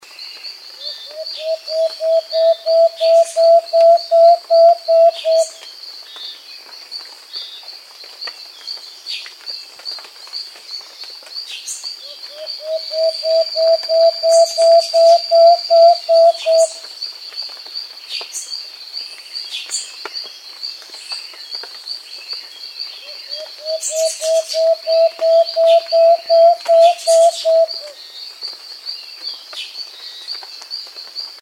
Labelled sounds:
Plain-backed Antpitta (Grallaria haplonota)
- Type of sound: song
- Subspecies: parambae
- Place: Buenaventura Reserve, El Oro, Ecuador
- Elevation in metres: 950
- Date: 2002-01-02 06:15